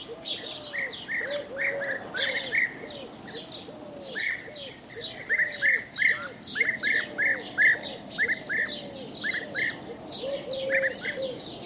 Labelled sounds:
European Bee-eater (Merops apiaster)
- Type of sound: call
- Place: Province de Boulemane, Fès-Meknès, Morocco
- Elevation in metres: 950
- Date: 2020-04-04 12:00